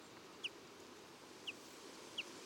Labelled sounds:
Common Chaffinch (Fringilla coelebs)
- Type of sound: flight call
- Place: Carneville, Manche, Normandie, France
- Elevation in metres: 80
- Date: 2020-11-07 09:00